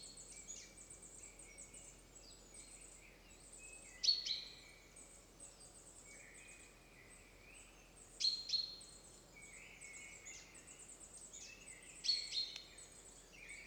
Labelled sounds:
Common Chaffinch (Fringilla coelebs)
- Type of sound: call